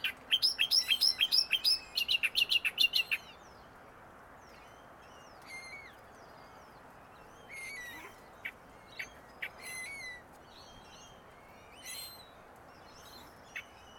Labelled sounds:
Australian Reed Warbler (Acrocephalus australis)
- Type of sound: song